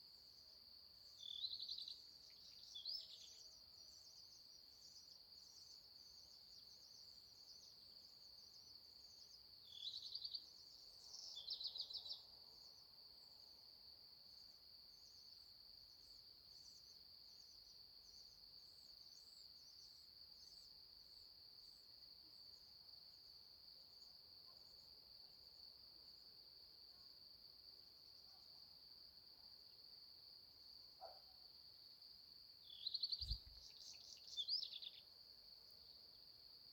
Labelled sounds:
Common Redstart (Phoenicurus phoenicurus)
- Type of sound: aberrant, song
- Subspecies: phoenicurus
- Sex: male
- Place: Seltisberg, Liestal, Basel-Landschaft, Switzerland
- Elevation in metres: 500
- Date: 2020-04-29 00:00
- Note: Recorder: Bahar Sezer; Mixed singer (phenotipical Common Redstart imitating Black Redstart) same bird as XC552257